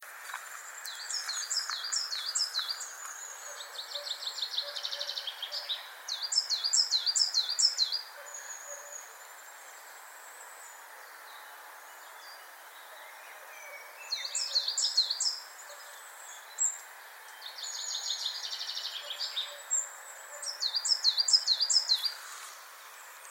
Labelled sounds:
Coal Tit (Periparus ater)
- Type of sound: song
- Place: Sete Fontes, São Victor (near Braga) Braga, Portugal
- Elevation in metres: 220
- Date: 2022-05-31 10:06